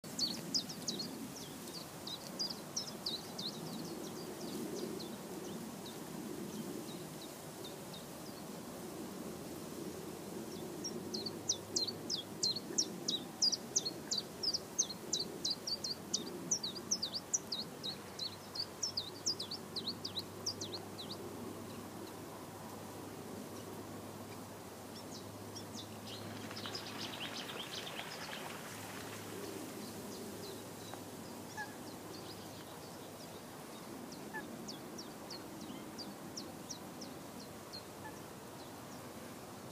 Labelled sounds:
Common Chiffchaff (Phylloscopus collybita)
- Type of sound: song
- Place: Delta del Llobregat, Barcelona, Spain
- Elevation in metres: 0
- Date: 2016-02-25 11:00